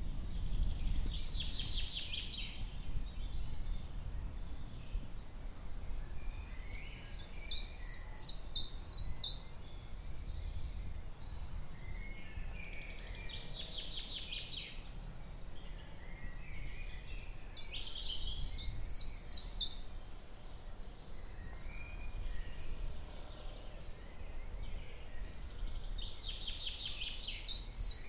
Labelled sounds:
Iberian Chiffchaff (Phylloscopus ibericus)
- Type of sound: song